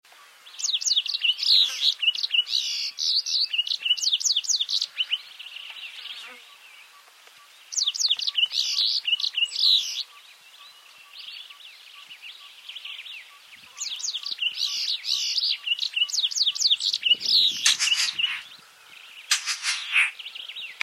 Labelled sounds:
Brimstone Canary (Crithagra sulphurata)
- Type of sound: Song
- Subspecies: sulphurata
- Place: Bathurst, South Africa
- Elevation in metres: 200
- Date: 2010-09-09 9:58